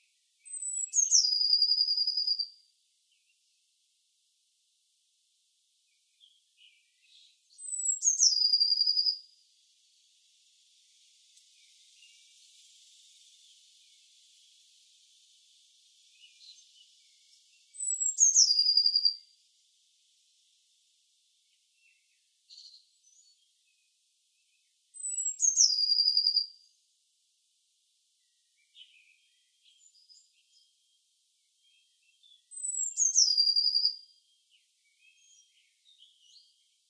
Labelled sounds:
Eurasian Blue Tit (Cyanistes caeruleus)
- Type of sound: song